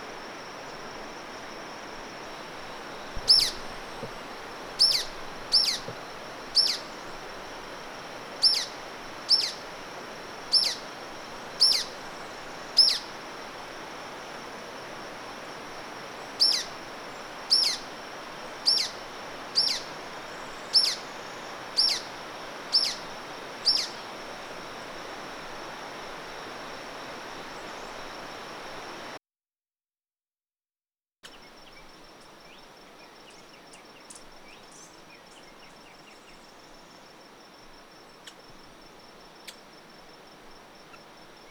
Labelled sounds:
Golden-bellied Flycatcher (Myiodynastes hemichrysus)
- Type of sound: call